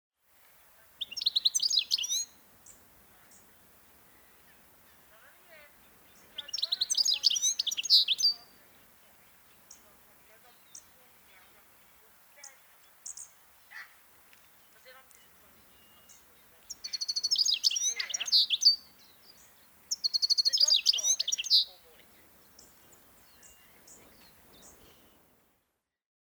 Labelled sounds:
European Goldfinch (Carduelis carduelis)
- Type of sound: song
- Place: Phillip Island (near Newhaven), Bass Coast Shire, Victoria, Australia
- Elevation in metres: 0
- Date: 2020-11-02 09:00